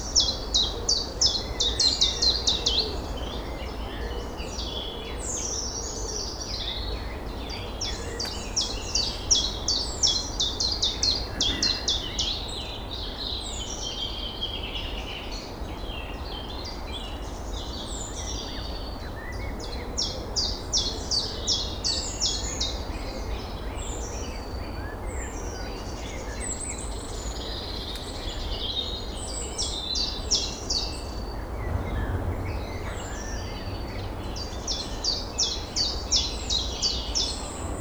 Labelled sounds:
Common Chiffchaff (Phylloscopus collybita)